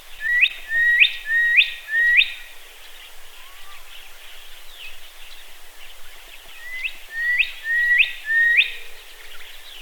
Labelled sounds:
Gilbert's Whistler (Pachycephala inornata)
- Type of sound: song
- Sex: male
- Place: Nombinnie Nature Reserve, New South Wales, Australia
- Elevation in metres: 160
- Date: 2012-09-30 07:00
- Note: Male calling. Mallee